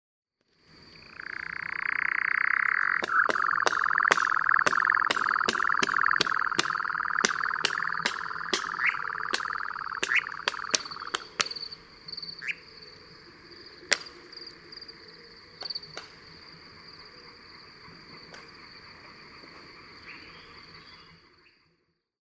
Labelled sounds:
European Nightjar (Caprimulgus europaeus)
- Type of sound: call, flight call, song, wings beats
- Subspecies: europaeus
- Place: Gmina Stary Brus (near Kołacze), włodawski, lubelskie, Poland
- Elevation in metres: 160
- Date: 2020-06-06 22:30